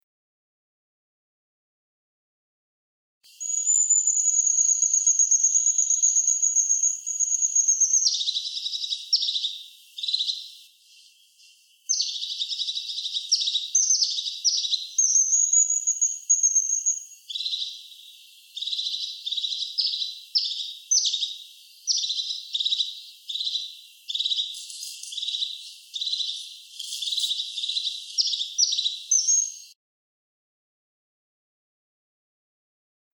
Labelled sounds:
European Crested Tit (Lophophanes cristatus)
- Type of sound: song
- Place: Nynäshamn Municipality, Stockholms län, Sweden
- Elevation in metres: 10
- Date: 2020-02-07 09:20